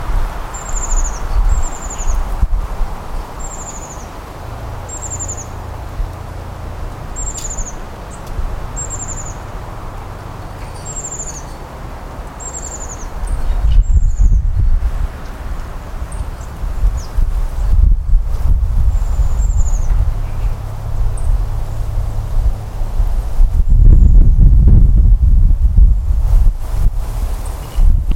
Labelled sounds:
Black-throated Bushtit (Aegithalos concinnus)
- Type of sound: call
- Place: Jincheng Township, Kinmen County, Taiwan
- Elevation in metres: 60
- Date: 2022-12-27 13:59